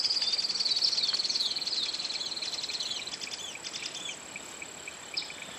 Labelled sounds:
Grey Elaenia (Myiopagis caniceps)
- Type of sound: song
- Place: Papanduva, Santa Catarina, Brazil
- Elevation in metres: 800
- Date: 2012-10-27 09:00